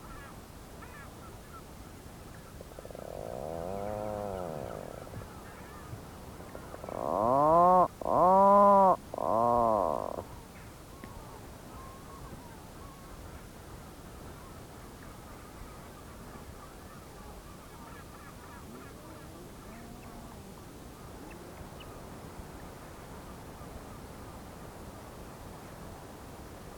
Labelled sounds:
Atlantic Puffin (Fratercula arctica)
- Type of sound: call